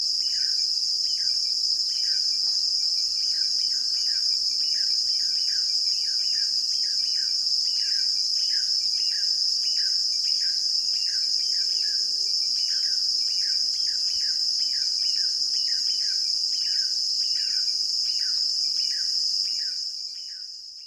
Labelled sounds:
Grey-headed Bristlebill (Bleda canicapillus)
- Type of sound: call
- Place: Parc National du Banco, Ivory Coast
- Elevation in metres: 30
- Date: 2018-01-29 09:00